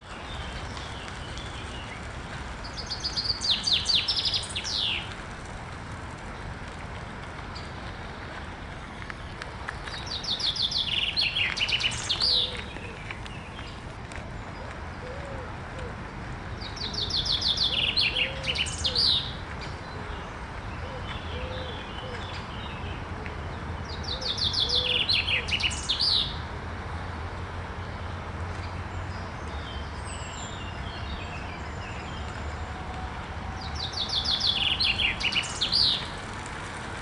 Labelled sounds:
Common Chaffinch (Fringilla coelebs)
- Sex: male
- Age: adult
- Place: Munich (near München), Oberbayern, Bayern, Germany
- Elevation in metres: 500
- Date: 2017-05-26 09:30